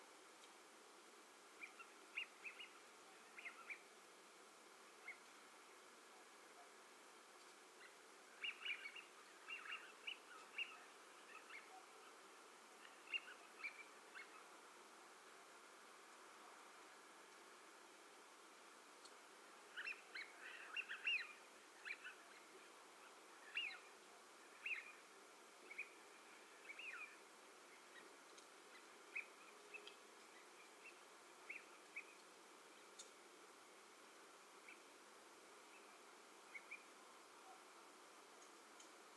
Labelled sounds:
Eurasian Wigeon (Mareca penelope)
- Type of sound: nocturnal flight call
- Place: Coulaines, Sarthe, Pays de la Loire, France
- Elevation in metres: 50
- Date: 2021-04-18 23:00